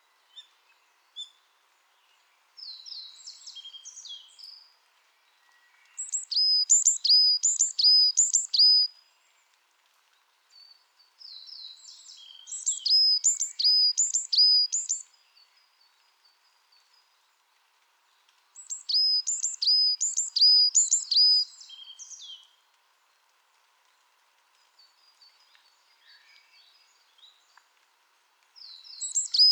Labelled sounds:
Varied Tit (Sittiparus varius)
- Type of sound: song